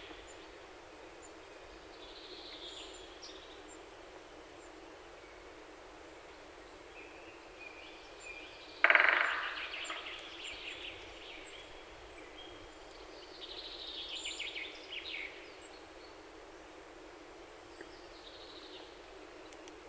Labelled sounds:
Great Spotted Woodpecker (Dendrocopos major)
- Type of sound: drumming